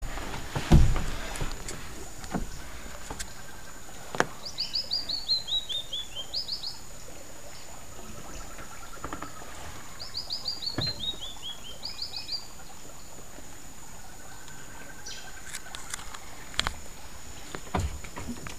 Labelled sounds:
Tropical Gnatcatcher (Polioptila plumbea)
- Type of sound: song
- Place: Mitu, Vaupes, Colombia
- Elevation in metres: 162
- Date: 2021-11-21 16:30